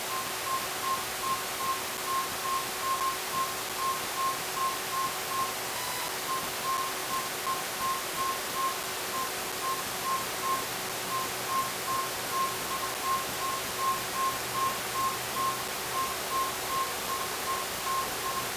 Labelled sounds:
Northern Saw-whet Owl (Aegolius acadicus)
- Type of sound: duet